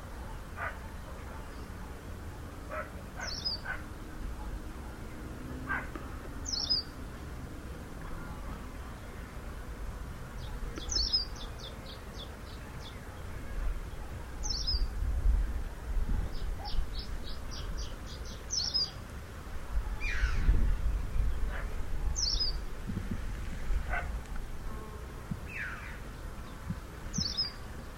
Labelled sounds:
Berthelot's Pipit (Anthus berthelotii)
- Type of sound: song